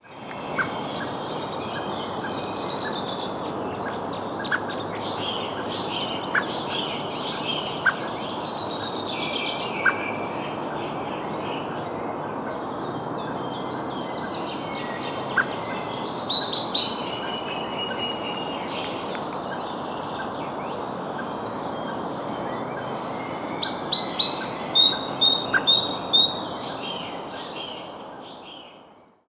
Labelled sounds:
Common Blackbird (Turdus merula)
- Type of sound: alarm call, soft 'kyk' calls
- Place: Mustavuori, Helsinki, Uusimaa, Finland
- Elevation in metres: 0
- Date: 2023-05-12 06:37